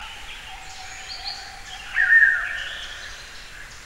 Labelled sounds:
Rufous Piha (Lipaugus unirufus)
- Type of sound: call
- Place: Bonampak, Chiapas, Mexico
- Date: 2003-04-11 08:30
- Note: ID certainty 80%. (Archiv. tape 164 side A track 8 seq. B)